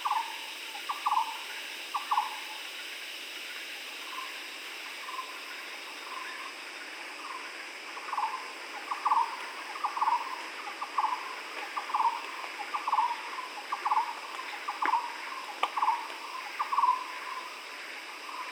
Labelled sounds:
Black-browed Barbet (Psilopogon oorti)
- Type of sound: song